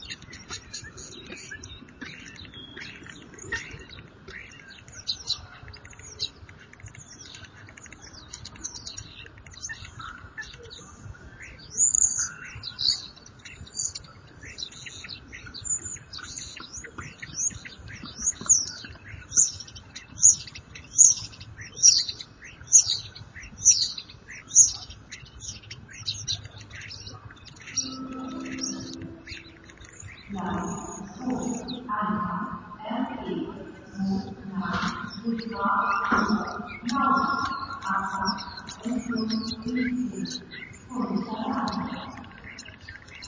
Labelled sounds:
Common Starling (Sturnus vulgaris)
- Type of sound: song